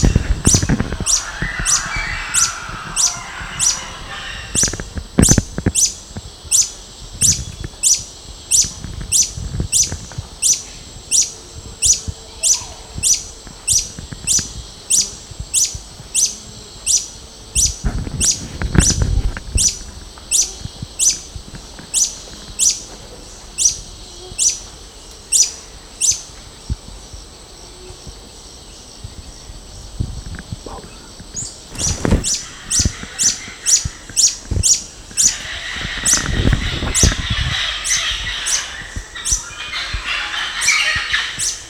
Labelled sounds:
Long-billed Hermit (Phaethornis longirostris)
- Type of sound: song